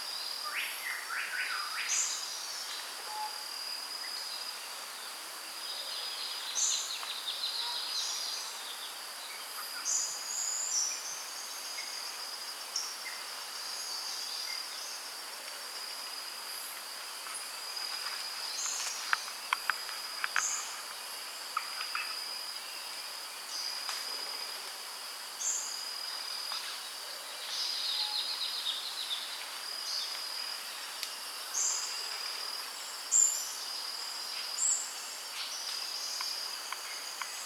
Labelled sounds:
Brown-winged Starling (Aplonis grandis)
- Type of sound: call